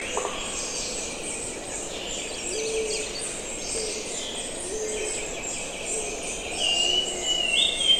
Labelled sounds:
Scaled Pigeon (Patagioenas speciosa)
- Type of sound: song
- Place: Bonampak, Chiapas, Mexico
- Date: 2003-04-09 08:15
- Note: ID certainty 100%. (Archiv. tape 163 side A track 4 seq. A)